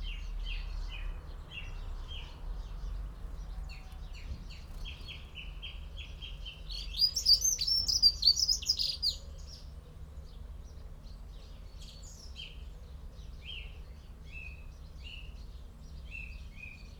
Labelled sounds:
Dunnock (Prunella modularis)